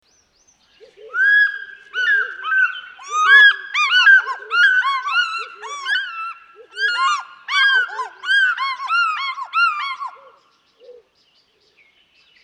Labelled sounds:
African Fish Eagle (Haliaeetus vocifer)
- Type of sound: song
- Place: Lake Awassa, Ethiopia
- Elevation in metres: 1700
- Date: 2015-01-09 05:50
- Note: natural vocalization; duet from a pair of birds pre-dawn, perched on a large tree on a hotel grounds adjacent to the lake